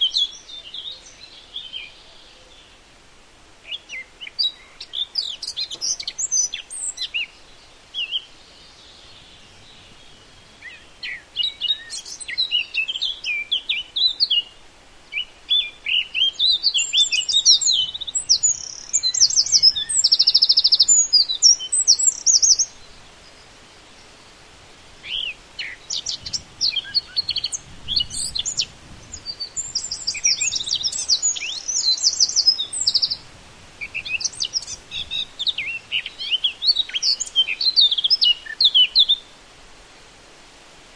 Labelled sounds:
Eurasian Blackcap (Sylvia atricapilla)
- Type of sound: song